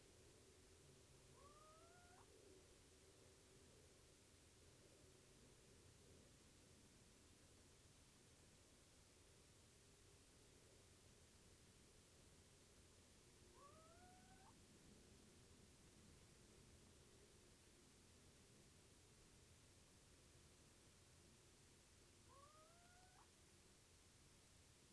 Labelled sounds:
Little Owl (Athene noctua)
- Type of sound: song
- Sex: male
- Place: Ane, Hardenberg, Overijssel, Netherlands
- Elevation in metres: 10
- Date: 2023-02-26 6:35